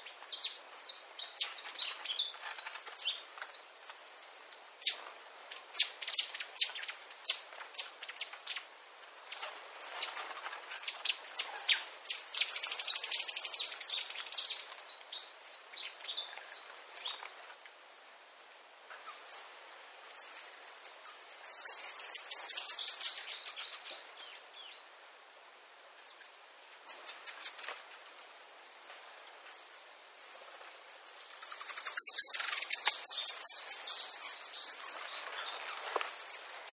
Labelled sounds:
Rufous Wren (Cinnycerthia unirufa)